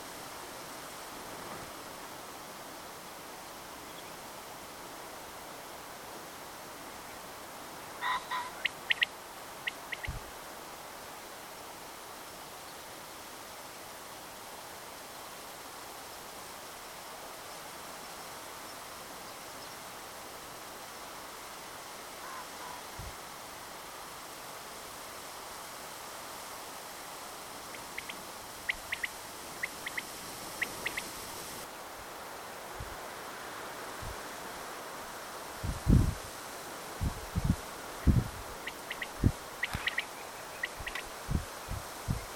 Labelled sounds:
Common Quail (Coturnix coturnix)
- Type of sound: song